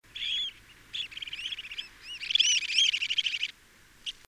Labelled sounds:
Dunlin (Calidris alpina)
- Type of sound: call
- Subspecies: alpina
- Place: Gmina Stegna, Nowy Dwór Gdański County, Pomeranian Voivodeship, Poland
- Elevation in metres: 0
- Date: 2015-09-20 14:00
- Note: Social calls - aggression - high level excitement and developing in aggression with head down/tail up and wing spread on approach